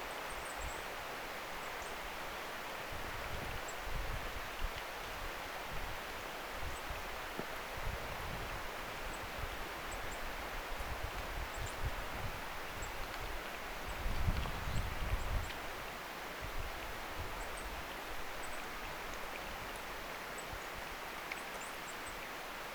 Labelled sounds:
Goldcrest (Regulus regulus)
- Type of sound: call